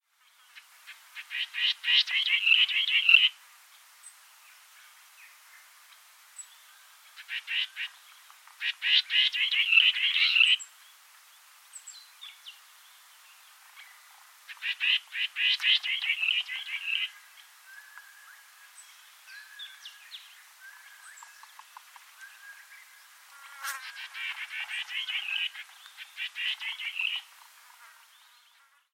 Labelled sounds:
Cape Batis (Batis capensis)
- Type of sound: call
- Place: Bathurst, Eastern Cape, South Africa
- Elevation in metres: 240
- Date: 2018-11-16 08:24
- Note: Flitting around and calling in riverine scrubby bush